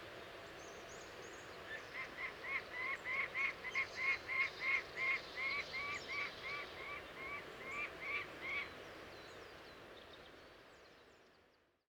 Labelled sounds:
Peregrine Falcon (Falco peregrinus)
- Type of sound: call